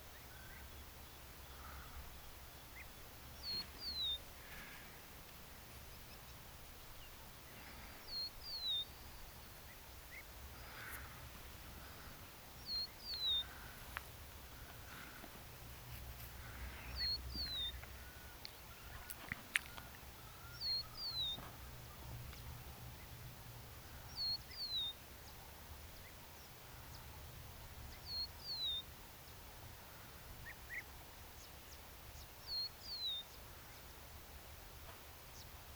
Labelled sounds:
Rufous-naped Lark (Mirafra africana)
- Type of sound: call